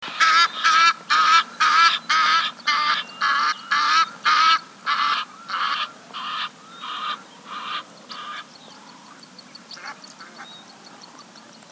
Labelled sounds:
Egyptian Goose (Alopochen aegyptiaca)
- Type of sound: call
- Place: Benfontijn Gamereserve, Lejweleputswa, Free State, South Africa
- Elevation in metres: 1200
- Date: 2013-01-18